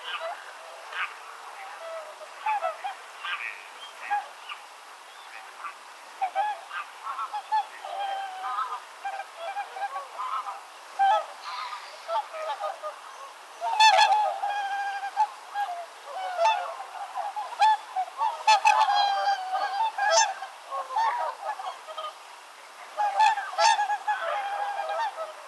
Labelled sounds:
Whooper Swan (Cygnus cygnus)